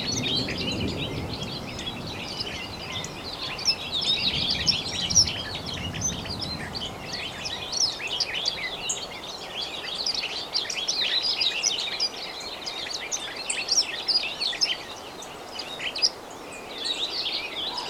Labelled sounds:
Rustic Bunting (Emberiza rustica)
- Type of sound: song